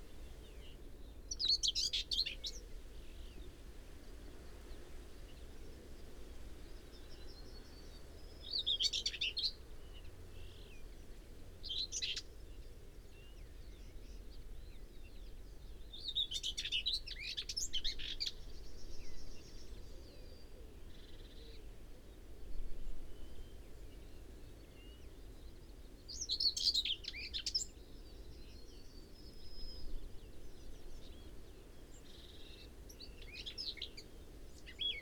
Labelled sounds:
Common Whitethroat (Curruca communis)